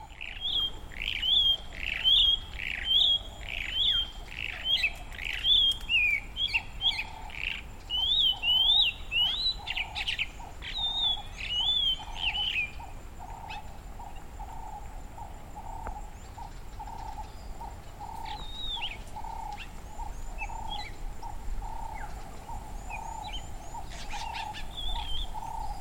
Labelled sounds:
Ruaha Chat (Myrmecocichla collaris)
- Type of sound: song
- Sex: male
- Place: Manyoni, Singida, Tanzania
- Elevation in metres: 1400
- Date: 2014-07-29 18:10
- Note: Finally managed to get a bit of a longer recording of this wonderful songster!